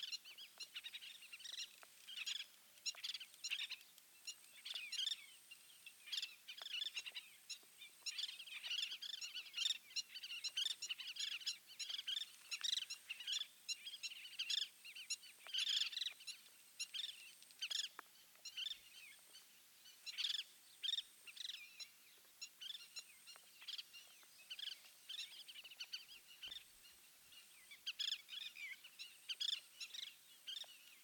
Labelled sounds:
Collared Pratincole (Glareola pratincola)